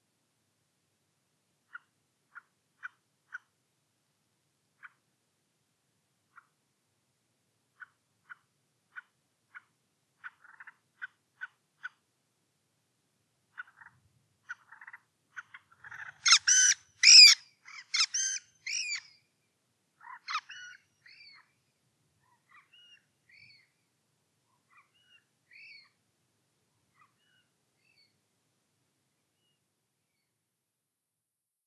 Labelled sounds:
White-tailed Ptarmigan (Lagopus leucura)